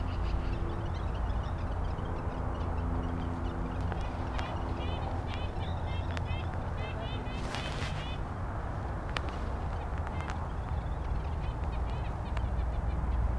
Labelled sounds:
Red-breasted Nuthatch (Sitta canadensis)
- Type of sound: call
- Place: Bozeman, Gallatin County, Montana, United States
- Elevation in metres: 1500
- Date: 2015-10-19 08:47